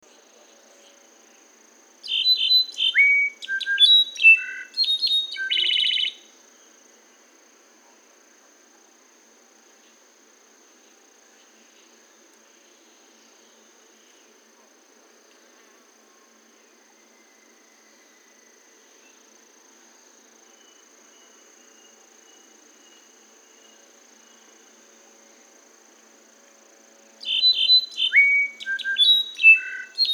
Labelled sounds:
Slate-colored Solitaire (Myadestes unicolor)
- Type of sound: song
- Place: PN Santa Barbara, Zona de amortiguamiento, Sector El Cedral, Honduras
- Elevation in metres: 1600
- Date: 2019-07-03 08:04